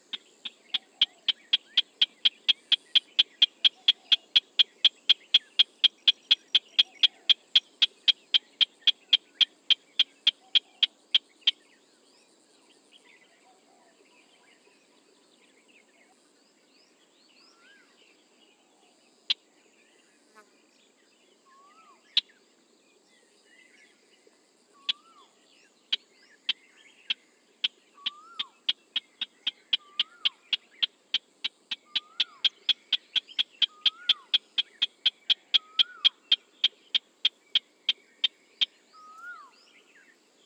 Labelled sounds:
Slaty-breasted Rail (Lewinia striata)
- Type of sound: song
- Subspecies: jouyi
- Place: Hong Kong, Lam Tsuen, Tai Po District, New Territories, China
- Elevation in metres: 70
- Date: 2021-04-07 09:00
- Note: Dense wet grass at edge of small cultivated area